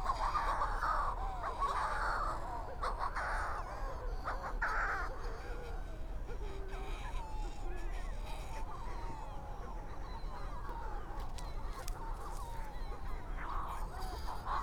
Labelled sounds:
Manx Shearwater (Puffinus puffinus)
- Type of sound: call